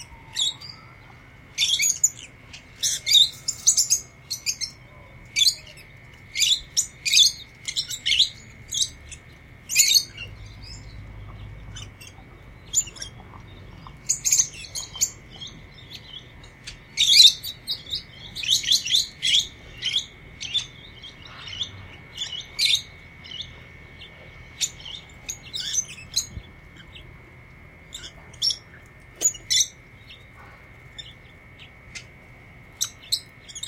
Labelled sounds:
Rosy-faced Lovebird (Agapornis roseicollis)
- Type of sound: call